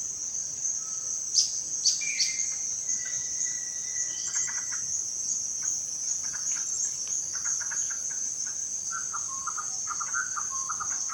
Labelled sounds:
Song Wren (Cyphorhinus phaeocephalus)